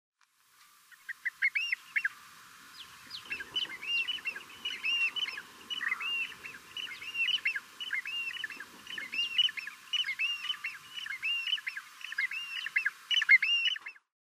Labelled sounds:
Red-winged Francolin (Scleroptila levaillantii)
- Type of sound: song
- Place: Dullstroom area, Mpumalanga, South Africa
- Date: 2013-02-14 16:00